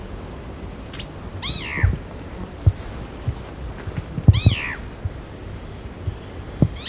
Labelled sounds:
Moustached Wren (Pheugopedius genibarbis)
- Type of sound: call
- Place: Cocha Cashu Biological Station, Manu National Park, Peru
- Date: 2001-08-24
- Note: two calls given in response to pbk of identical calls. Habitat: Evergreen lowland forest, Flood plain forest. Ref: CC4A178